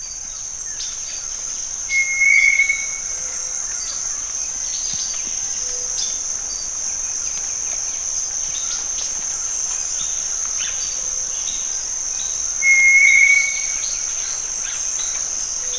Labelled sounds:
Little Tinamou (Crypturellus soui)
- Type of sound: song
- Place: La Mision Limestone hills, Falcon, Venezuela
- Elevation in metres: 50
- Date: 1997-02-01 09:00
- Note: ID certainty 100%. (Archiv. tape 52 side B track 1 seq. A)